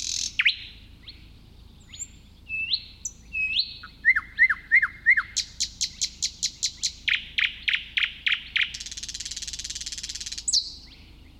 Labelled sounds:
Thrush Nightingale (Luscinia luscinia)
- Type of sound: song